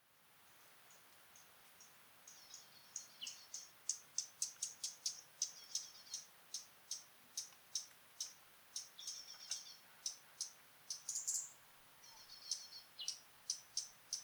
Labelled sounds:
Scarlet-backed Flowerpecker (Dicaeum cruentatum)
- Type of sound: call
- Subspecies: cruentatum
- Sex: male
- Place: Nong Pen (track north), Vientiane Prefecture, Laos
- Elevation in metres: 180
- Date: 2023-12-17 08:15
- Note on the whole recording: Calling while perched on top of a tree